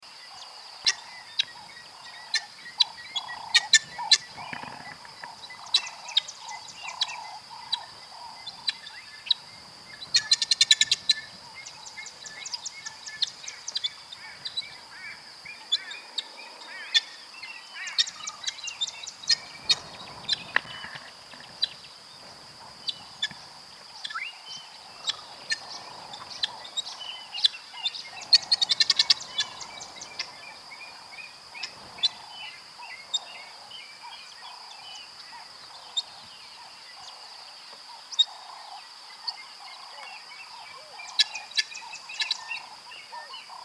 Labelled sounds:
Helmeted Guineafowl (Numida meleagris)
- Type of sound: call
- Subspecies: reichenowi
- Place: Road past Engikaret, Monduli, Arusha Region, Tanzania
- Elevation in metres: 1400
- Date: 2017-11-13 07:24